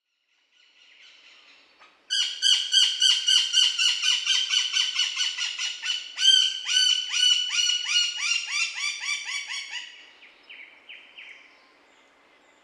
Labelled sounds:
Bay Woodpecker (Blythipicus pyrrhotis)
- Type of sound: song
- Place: Doi Pha Hom Pok National Park (Doi Lang East), Thailand
- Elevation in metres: 1800
- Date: 2016-03-05 08:30